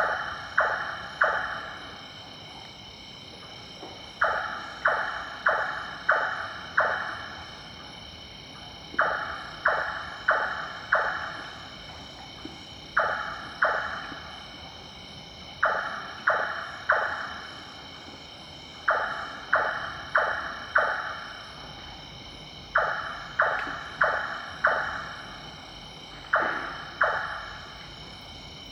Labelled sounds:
Large-tailed Nightjar (Caprimulgus macrurus)
- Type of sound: song